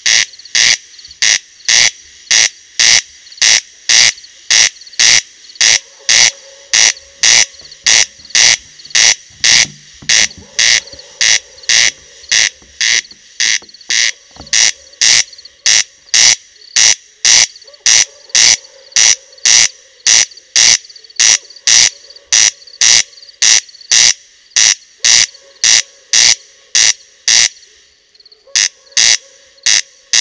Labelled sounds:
Corn Crake (Crex crex)
- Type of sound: song